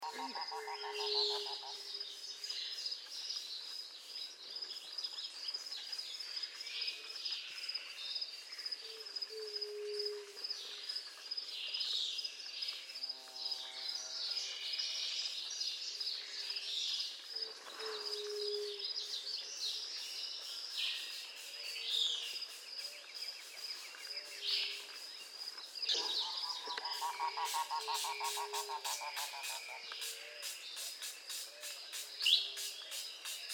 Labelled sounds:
Mangrove Cuckoo (Coccyzus minor)
- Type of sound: call
- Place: Arroyo La Aduana, Álamos, Sonora, Mexico
- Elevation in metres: 600
- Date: 2019-07-23 06:53
- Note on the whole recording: five calls, the first a fragment, none close; odd (and regrettable) background noise is a spurting hose transporting water down the mountain; seen in flight naked eye as Coccyzus sp.; interval shortened at 0:26 by six seconds for partial annotation